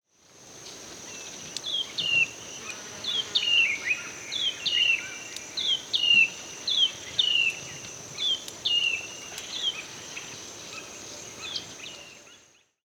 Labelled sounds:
Cape White-eye (Zosterops virens)
- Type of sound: call
- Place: Makhado Local Municipality (near Louis Trichardt), Vhembe District Municipality, Limpopo, South Africa
- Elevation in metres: 1100
- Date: 2023-09-02 16:30